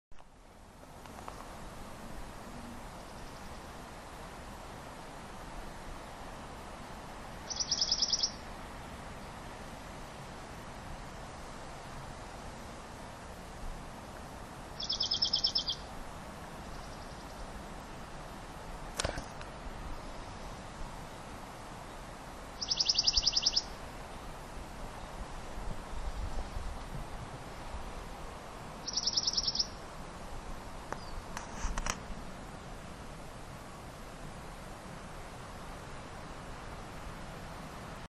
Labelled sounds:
Western Bonelli's Warbler (Phylloscopus bonelli)
- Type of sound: song
- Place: Valdisotto, Provincia di Sondrio, Lombardia, Italy
- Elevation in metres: 1700
- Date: 2017-07-30 16:00